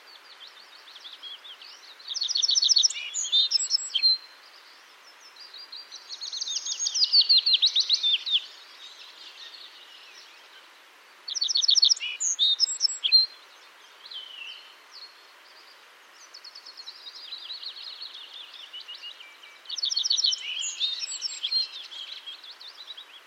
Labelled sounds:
Little Bunting (Emberiza pusilla)
- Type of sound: song
- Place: Karasjok kommune, Finnmark, Norway
- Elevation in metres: 200
- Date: 2008-06-26 05:00